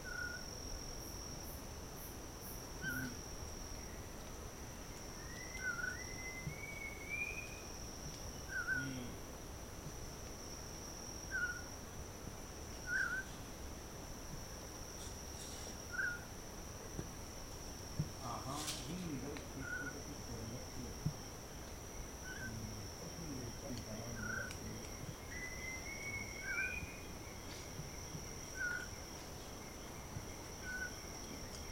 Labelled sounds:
Equatorial Akalat (Sheppardia aequatorialis)
- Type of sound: call
- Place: Bwindi Impenetrable National Park, Kanungu, Western Region, Uganda
- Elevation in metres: 1800
- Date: 2020-03-06 12:00